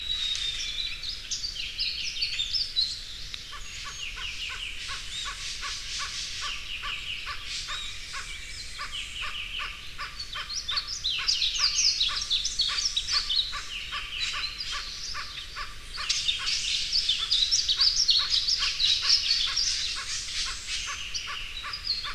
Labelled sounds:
Painted Bunting (Passerina ciris)
- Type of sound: song
- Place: Bonampak, Chiapas, Mexico
- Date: 2003-04-10 10:45
- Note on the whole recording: ID certainty 70%. (Archiv. tape 165 side A track 17 seq. A)